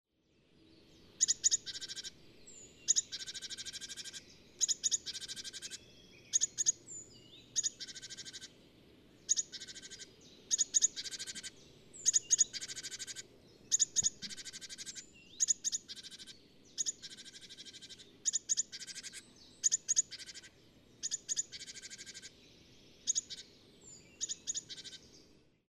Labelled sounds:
Great Tit (Parus major)
- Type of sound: call
- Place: Knyszyn Forest (near Kopna Góra), Podlaskie, Poland
- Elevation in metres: 160
- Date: 2018-04-17 07:00